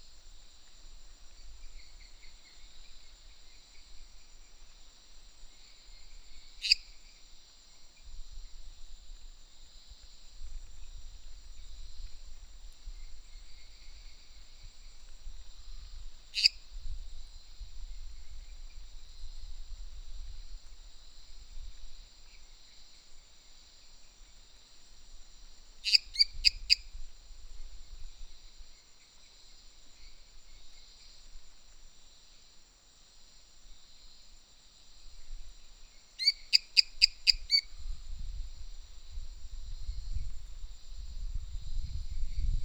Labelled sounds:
Lesser Treefrog (Dendropsophus minutus)
- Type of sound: advertisement call